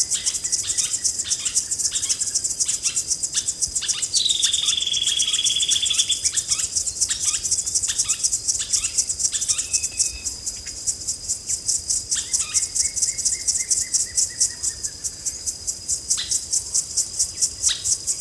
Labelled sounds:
White-eyed Foliage-gleaner (Automolus leucophthalmus)
- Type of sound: call